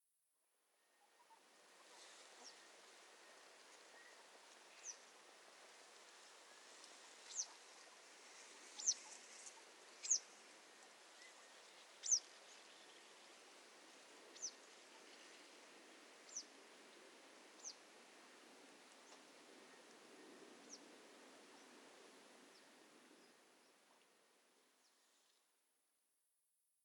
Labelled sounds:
Citrine Wagtail (Motacilla citreola)
- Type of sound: flight call
- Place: Carne, Wexford, County Wexford, Ireland
- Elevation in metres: 0
- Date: 2022-08-26 07:30